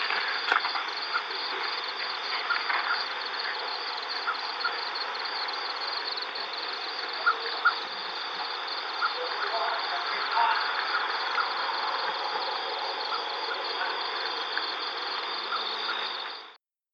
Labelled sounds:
Nubian Nightjar (Caprimulgus nubicus)
- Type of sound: song